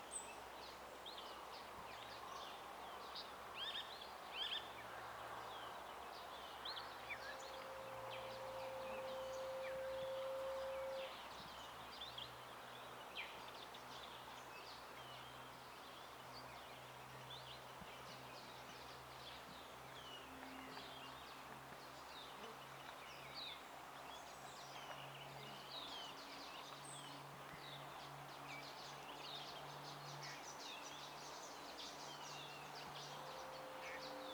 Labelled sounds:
Buff-spotted Flufftail (Sarothrura elegans)
- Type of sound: call
- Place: Port Elizabeth, Port Elizabeth, Eastern Cape, South Africa
- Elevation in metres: 20
- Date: 2015-11-24 07:30
- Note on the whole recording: Bird not visible, thick riverine bush and reeds